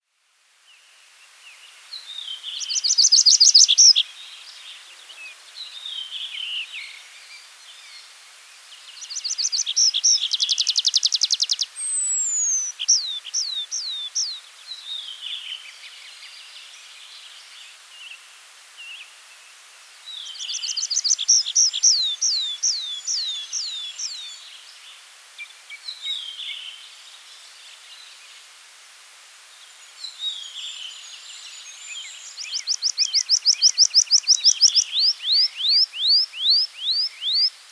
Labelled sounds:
Tree Pipit (Anthus trivialis)
- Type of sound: song
- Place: Verdal, Nord-Trøndelag, Norway
- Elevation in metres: 440
- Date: 2015-05-05 06:00